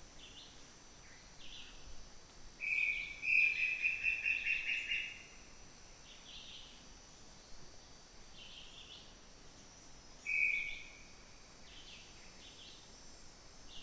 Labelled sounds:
Brown Tinamou (Crypturellus obsoletus)
- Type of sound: song